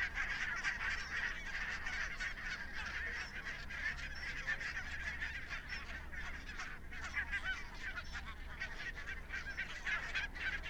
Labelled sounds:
Barnacle Goose (Branta leucopsis)